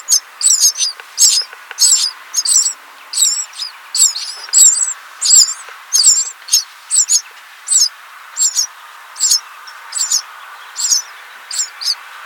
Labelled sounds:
Common Starling (Sturnus vulgaris)
- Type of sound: begging call
- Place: Saint-Laurent-d'Aigouze, Gard, Occitanie, France
- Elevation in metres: 0
- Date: 2017-05-03 19:00